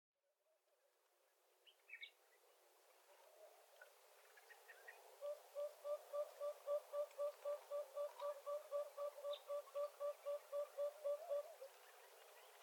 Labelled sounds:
Acacia Pied Barbet (Tricholaema leucomelas)
- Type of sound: call
- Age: adult
- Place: City of Matlosana (near Klerksdorp), Southern DC, North West, South Africa
- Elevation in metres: 1300
- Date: 2021-08-01 18:30